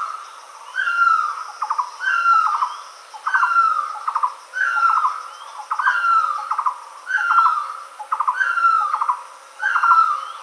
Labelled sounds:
Great Barbet (Psilopogon virens)
- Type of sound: song